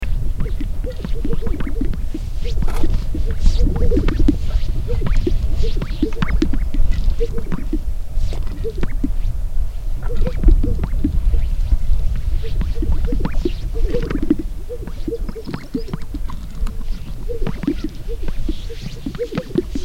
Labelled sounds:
Sage Grouse (Centrocercus urophasianus)
- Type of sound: lekking males, song
- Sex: male
- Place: Grouse lek, Jackson County, Colorado, United States
- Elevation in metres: 2600
- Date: 2015-04-25 06:32